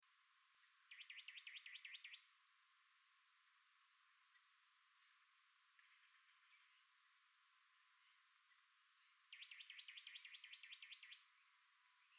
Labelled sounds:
Mangrove Vireo (Vireo pallens)
- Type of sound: song
- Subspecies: semiflavus
- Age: adult
- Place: Localidad Reserva Natural Amazili, Mexico
- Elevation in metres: 30
- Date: 2021-07-27 08:30
- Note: ZOOM H4n Pro